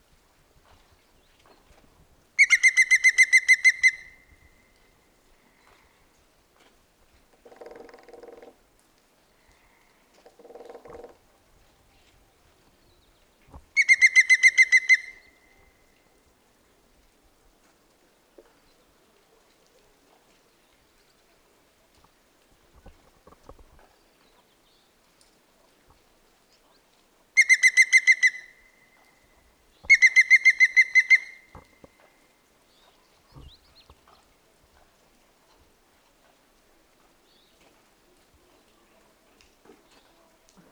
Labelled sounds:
Levaillant's Woodpecker (Picus vaillantii)
- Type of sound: song